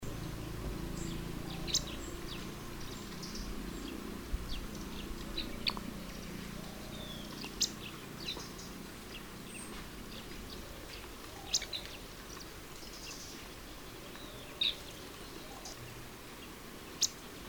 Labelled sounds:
Thick-billed Flowerpecker (Dicaeum agile)
- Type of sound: call
- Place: vansda national park, India
- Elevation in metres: 25
- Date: 2012-03-10